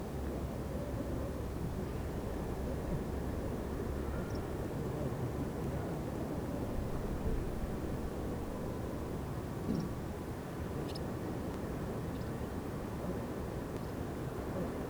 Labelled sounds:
European Serin (Serinus serinus)
- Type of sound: flight call
- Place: Den Haag, Den Haag, Zuid-Holland, Netherlands
- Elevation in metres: 30
- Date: 2023-04-15 09:48